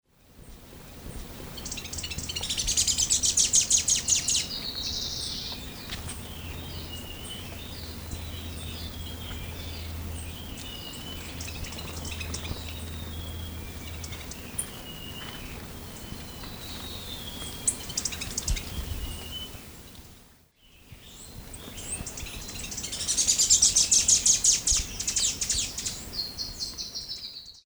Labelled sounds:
Western Hemispingus (Sphenopsis ochracea)
- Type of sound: call, duet
- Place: Pichincha: 9 km ENE of Mindo, Ecuador
- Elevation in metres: 2200
- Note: Moore et al. 2013: Bird Sounds of Ecuador DVD Same as XC71336